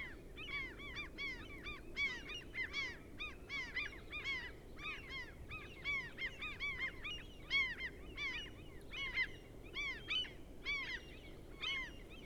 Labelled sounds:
Common Gull (Larus canus)